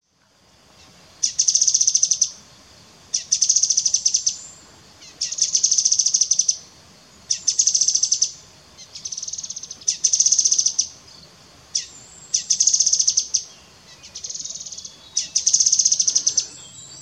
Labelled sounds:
Grey-headed Canary-flycatcher (Culicicapa ceylonensis)
- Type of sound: aberrant, call, song
- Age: adult
- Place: Pelaga, Badung, Indonesia
- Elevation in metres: 15
- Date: 2021-07-15 15:30
- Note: XCGHF21